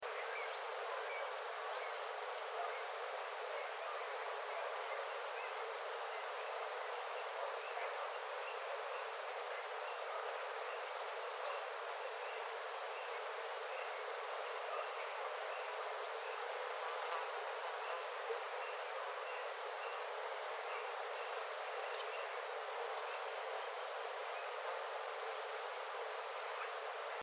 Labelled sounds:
White-crowned Penduline Tit (Remiz coronatus)
- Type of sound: call
- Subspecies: stoliczkae
- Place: UB Ponds (sewage works) Ulaanbaatar, Mongolia
- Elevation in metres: 1300
- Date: 2013-05-15 17:05